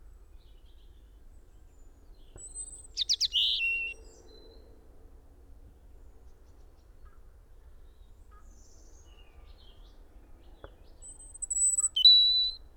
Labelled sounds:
European Robin (Erithacus rubecula)
- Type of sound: song
- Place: Ryedale District (near West Lutton), North Yorkshire, England, United Kingdom
- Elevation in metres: 100
- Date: 2017-01-20 08:09